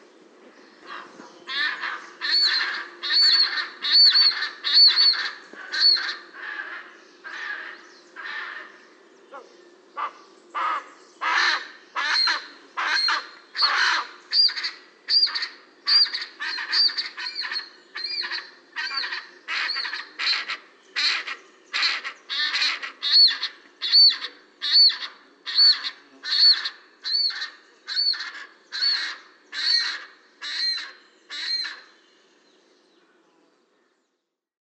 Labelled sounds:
Blue Eared Pheasant (Crossoptilon auritum)
- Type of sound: call